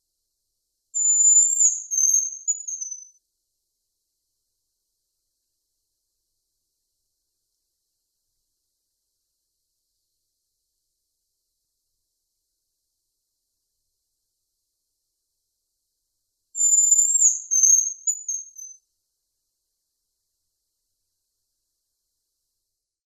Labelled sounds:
Hazel Grouse (Tetrastes bonasia)
- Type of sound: song